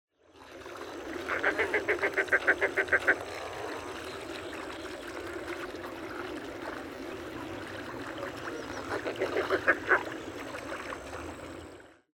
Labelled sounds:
Roseate Spoonbill (Platalea ajaja)
- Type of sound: call
- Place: Viera Wetlands, Florida, United States
- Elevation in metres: 10
- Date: 2013-11-19 09:20
- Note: A Roseate Spoonbill from a large and highly concentrated wading bird flock feeding on the fish concentrated in the almost dried up pond